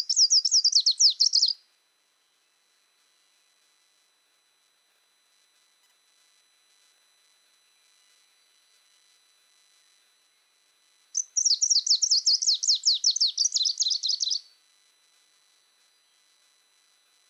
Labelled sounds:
Greenish Warbler (Phylloscopus trochiloides)
- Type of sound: song